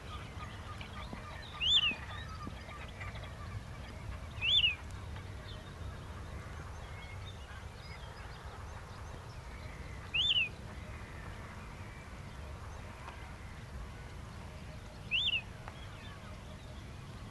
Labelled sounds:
Marbled Duck (Marmaronetta angustirostris)
- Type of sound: call
- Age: adult
- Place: Fuente de Piedra (Laguna), Spain
- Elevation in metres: 420
- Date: 2023-03-07 08:30